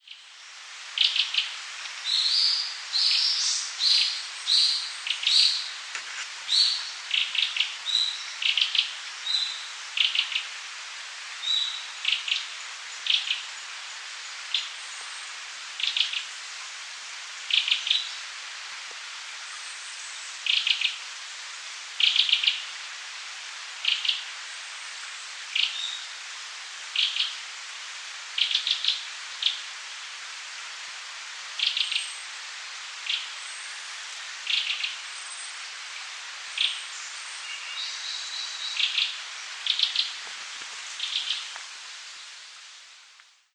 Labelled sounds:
Okinawa Robin (Larvivora namiyei)
- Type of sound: call
- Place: Fushigawa Dam area, Okinawa Prefecture, Japan
- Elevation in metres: 140
- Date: 2014-08-27 10:00